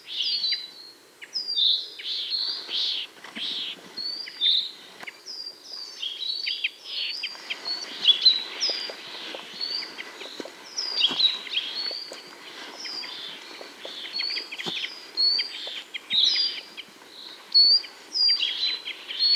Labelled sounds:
Red Crossbill (Loxia curvirostra)
- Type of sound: call